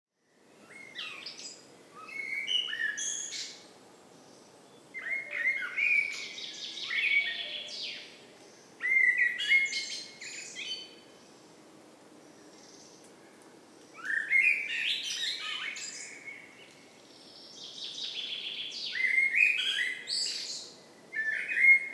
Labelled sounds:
Common Blackbird (Turdus merula)
- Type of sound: song
- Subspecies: aterrimus
- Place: Chamestan Jungle, Chammaz Kola, Nur, Mazandaran Province, Iran
- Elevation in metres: 0
- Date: 2022-05-21 17:00